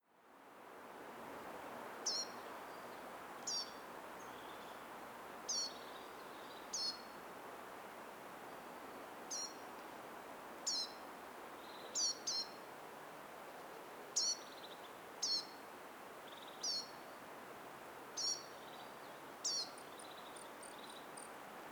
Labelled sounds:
Coal Tit (Periparus ater)
- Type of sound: call
- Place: Wisła, Powiat cieszyński, Śląskie, Poland
- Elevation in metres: 750
- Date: 2020-11-08 10:59